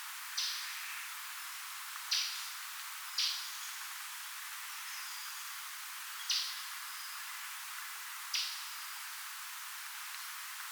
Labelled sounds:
Evergreen Forest Warbler (Bradypterus lopezi)
- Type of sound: call
- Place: Nyamigado camp (and day trips from here), Mafwemiro forest, Mpwapwa, Dodoma Region, Tanzania
- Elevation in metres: 2001
- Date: 2019-06-14 14:05